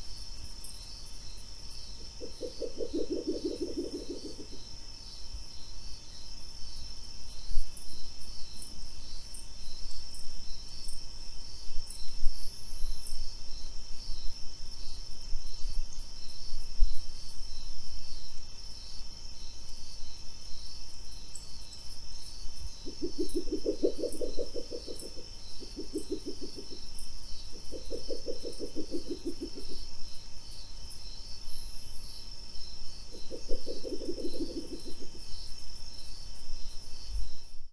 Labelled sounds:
Spectacled Owl (Pulsatrix perspicillata)
- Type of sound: Duet